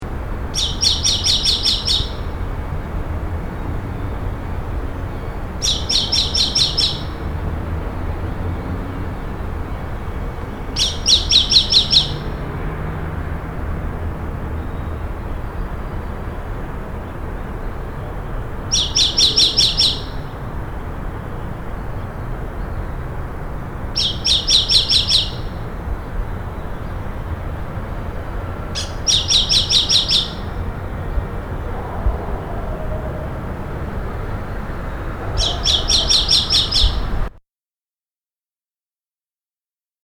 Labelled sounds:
Canyon Towhee (Melozone fusca)
- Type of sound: song
- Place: Mx, Distrito Federal, Lomas de Bezares, Calle Colina, Mexico
- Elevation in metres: 2300
- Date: 2011-08-05
- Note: just at first light morning